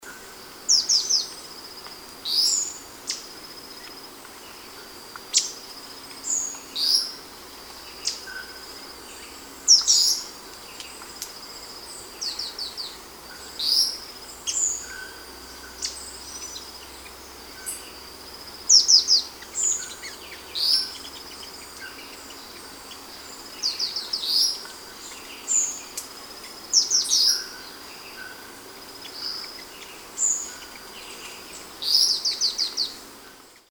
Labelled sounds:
Streak-capped Antwren (Terenura maculata)
- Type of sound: call
- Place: Perequê - Angra dos Reis - RJ, Brazil
- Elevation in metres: 50
- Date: 2002-08-01 08:44
- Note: Lowland secondary growth and overgrown plantations. This is Call B in our DVD-ROM 'Birds of Brazil'